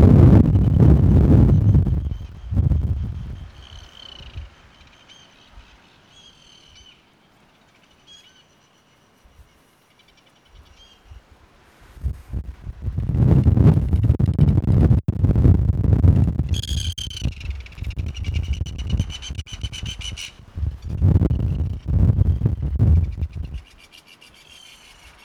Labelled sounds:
Red-billed Tropicbird (Phaethon aethereus)
- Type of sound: call